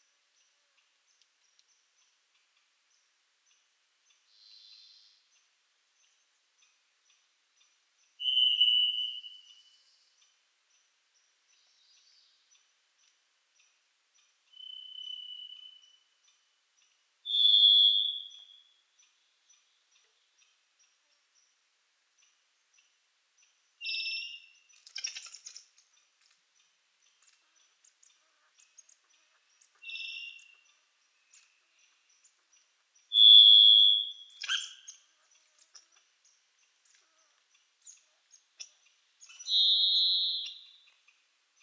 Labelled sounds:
Varied Thrush (Ixoreus naevius)
- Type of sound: song